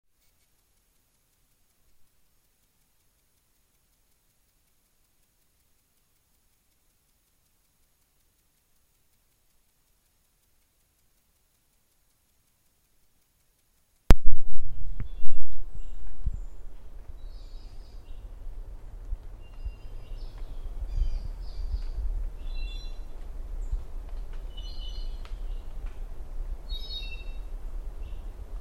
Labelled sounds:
Andean Solitaire (Myadestes ralloides)
- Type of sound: song
- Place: Ecuador Mindo, Pichincha, Ecuador
- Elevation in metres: 1500
- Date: 2006-09-23 8:00